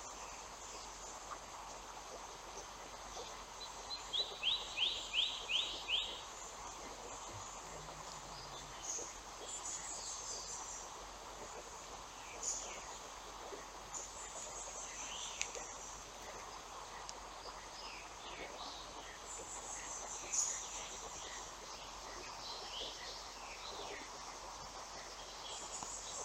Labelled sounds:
Lesser Cuckooshrike (Lalage fimbriata)
- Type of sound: call, song
- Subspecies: culminata
- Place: Hala Bala WLS, Waeng, Narathiwat, Thailand
- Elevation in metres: 140
- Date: 2018-07-28 09:36